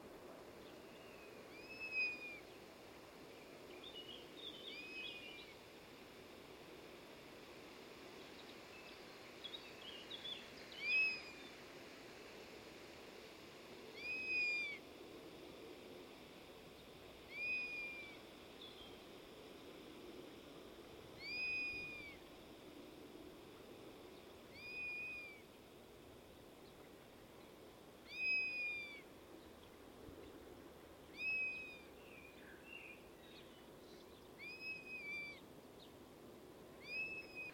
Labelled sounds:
European Honey Buzzard (Pernis apivorus)
- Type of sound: flight call
- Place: Bernissart, Hainaut, Région wallonne, Belgium
- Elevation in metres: 20
- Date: 2015-07-13 11:00
- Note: Flight call. Two birds together in flight near the nesting site. One bird was propably a juvenile. Telinga PRO 5